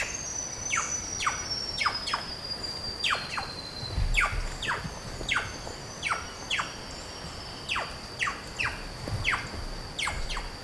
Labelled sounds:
Plush-crested Jay (Cyanocorax chrysops)